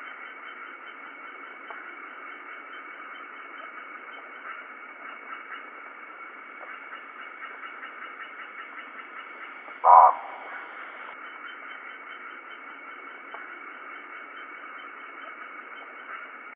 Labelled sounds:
Biak Scops Owl (Otus beccarii)